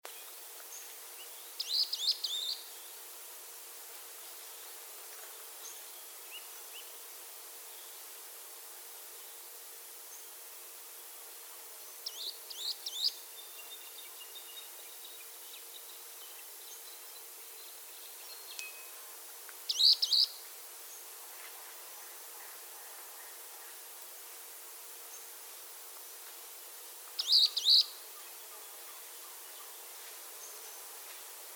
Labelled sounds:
Northern Tufted Flycatcher (Mitrephanes phaeocercus)
- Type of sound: call
- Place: NE slope Volcan de Fuego near microwave towers, Jalisco, Mexico
- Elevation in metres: 2050
- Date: 2001-02-18 08:30
- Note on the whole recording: Natural calls given while actively fly-catching in crown of tree (15-18m up) in pine-oak woodland